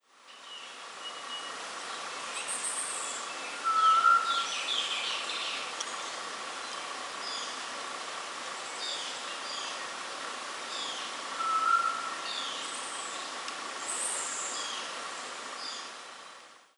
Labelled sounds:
Thicket Tinamou (Crypturellus cinnamomeus)
- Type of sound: call
- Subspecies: sallaei
- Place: Reserva del Bicentenario, Zongolica, Veracruz, Mexico
- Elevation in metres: 1500
- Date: 2019-02-16 08:30
- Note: Audio recortado, entre cada nota hubo 1min16seg. Dos aves vocalizaban respondiendo sus llamados. Audio amplificado y filtro HP